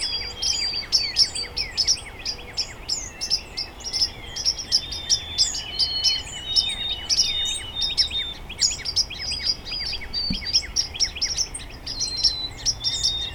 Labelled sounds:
White-throated Sparrow (Zonotrichia albicollis)